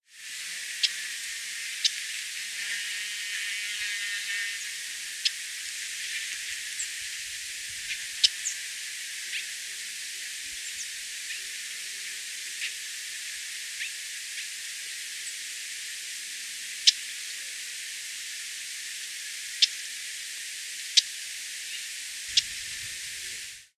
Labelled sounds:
Streak-backed Tit-Spinetail (Leptasthenura striata)
- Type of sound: call
- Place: Chivay area, Peru
- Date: 2009-08-05 09:00
- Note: ID certainty 100%. (Archiv. tape 548 side A track 97 seq. A)